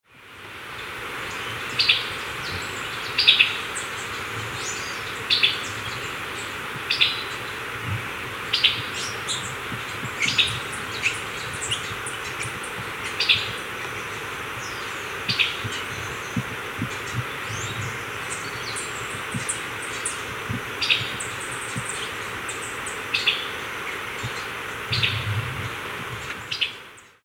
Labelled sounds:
Summer Tanager (Piranga rubra)
- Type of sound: call
- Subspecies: rubra
- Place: Morona-Santiago: Macas-9 Octubre road, Ecuador
- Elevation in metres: 1620
- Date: 1997-01-27 10:30